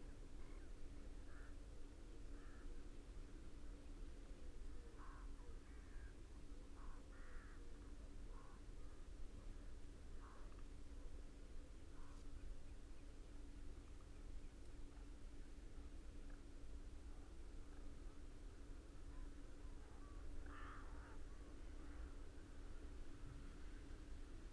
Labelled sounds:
Rook (Corvus frugilegus)